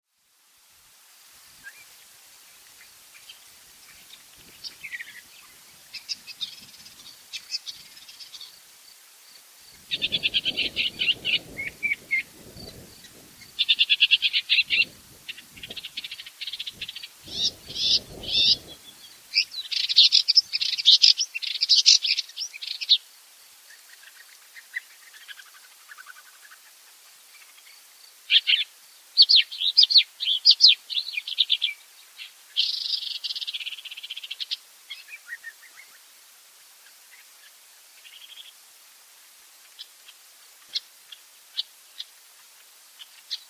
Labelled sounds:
Woodchat Shrike (Lanius senator)
- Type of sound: song
- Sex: male
- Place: Rekata, Dyulevo, Pazardzhik Province, Bulgaria
- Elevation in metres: 420
- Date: 2017-04-24 16:50